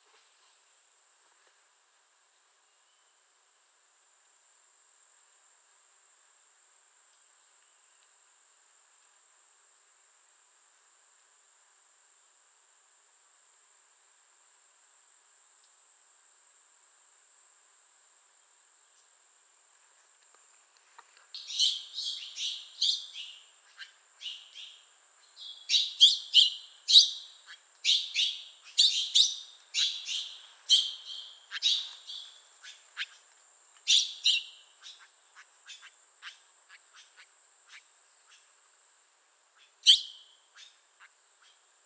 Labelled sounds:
Mexican Jay (Aphelocoma wollweberi)
- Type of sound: call